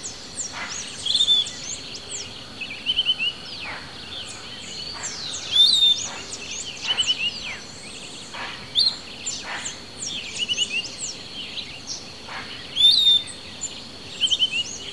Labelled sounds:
Piratic Flycatcher (Legatus leucophaius)
- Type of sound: song